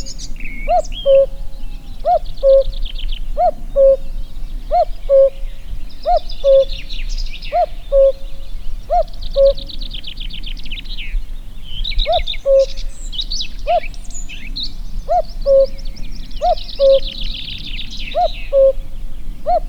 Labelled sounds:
Common Cuckoo (Cuculus canorus)
- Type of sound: song